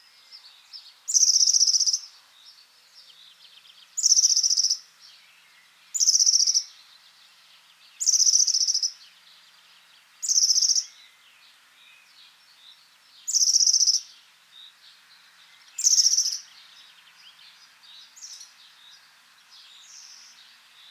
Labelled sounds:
European Serin (Serinus serinus)
- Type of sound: call
- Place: Hunspach, Bas-Rhin, Alsace-Champagne-Ardenne-Lorraine, France
- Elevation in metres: 160
- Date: 2016-05-07 14:00
- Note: I think greenfinch (Chloris chloris) or serin, (Serinus serinus) but I could not find an example that fits, high pass filter